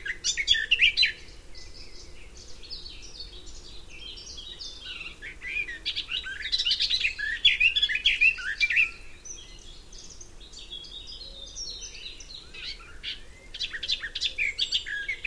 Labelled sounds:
Garden Warbler (Sylvia borin)
- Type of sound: Song